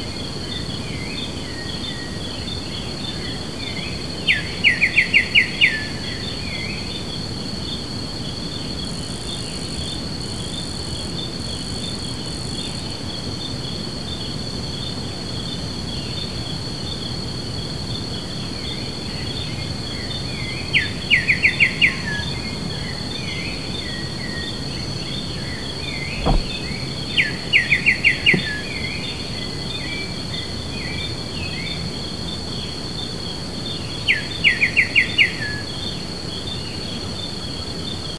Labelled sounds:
White-winged Becard (Pachyramphus polychopterus)
- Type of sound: song